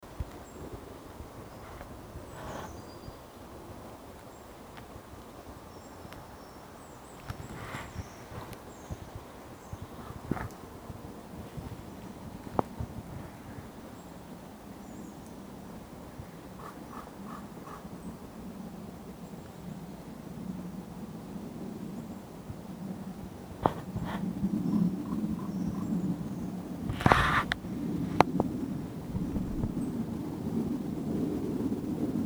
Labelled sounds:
Northern Raven (Corvus corax)
- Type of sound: call
- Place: Heinsberg (near Wegberg), Köln, Nordrhein-Westfalen, Germany
- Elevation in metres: 70
- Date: 2020-01-16 11:15